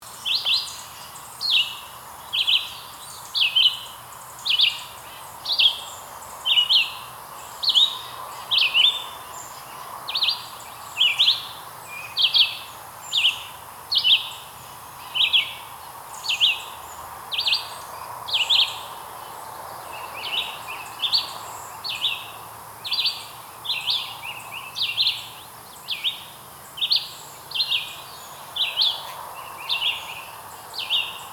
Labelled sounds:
Red-eyed Vireo (Vireo olivaceus)
- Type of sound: song
- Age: adult
- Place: Tama (near Burlington), Des Moines, Iowa, United States
- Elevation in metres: 220
- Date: 2022-07-19 07:00